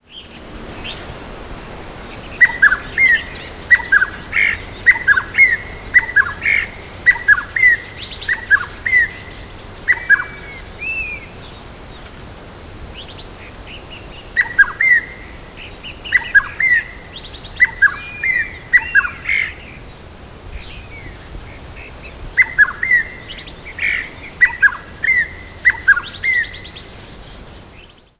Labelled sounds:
Rusty-cheeked Scimitar Babbler (Erythrogenys erythrogenys)
- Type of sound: song
- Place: Doi Ang Khang, Chiang Mai, Thailand
- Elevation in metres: 1600
- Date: 1991-03-25